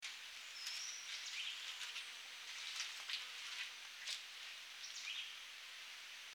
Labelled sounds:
Yellow-crested Manakin (Heterocercus flavivertex)
- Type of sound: call
- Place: Caracaraí, Roraima, Brazil
- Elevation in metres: 50
- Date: 2022-01-10 10:38